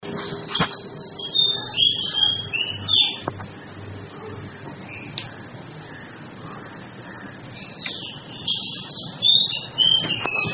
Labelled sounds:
White-spotted Fantail (Rhipidura albogularis)
- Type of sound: song
- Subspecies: albogularis
- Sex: male
- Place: Thane, Maharashtra, India
- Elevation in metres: 10
- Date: 2013-06-01 05:30
- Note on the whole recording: Mobile recording